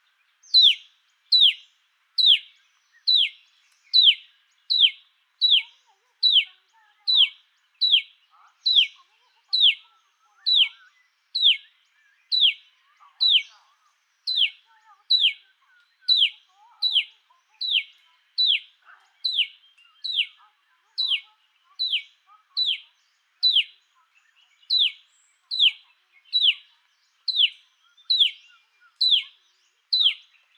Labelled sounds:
Common Tailorbird (Orthotomus sutorius)
- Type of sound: call